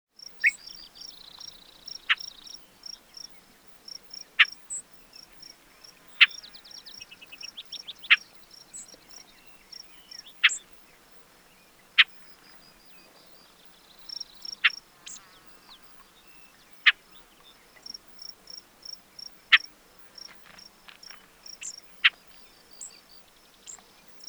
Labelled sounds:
Sage Thrasher (Oreoscoptes montanus)
- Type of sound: alarm call, call
- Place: CR 71S N of Maybell, Moffat, Colorado, United States
- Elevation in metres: 1900
- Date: 2012-05-15 10:00
- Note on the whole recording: Mostly chucks in this rec, with one upslurring whistle at the beginning that I heard the birds only give once. This cut has the best signal to noise ratio, especially at end